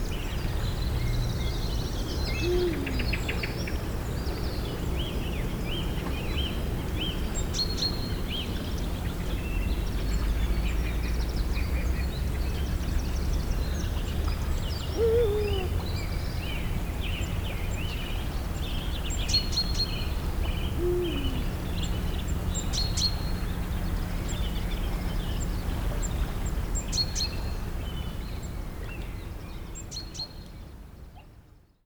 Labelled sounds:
Eurasian Eagle-Owl (Bubo bubo)